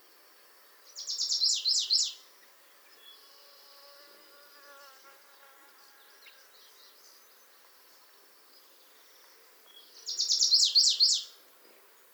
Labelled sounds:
Lazuli Bunting (Passerina amoena)
- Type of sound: song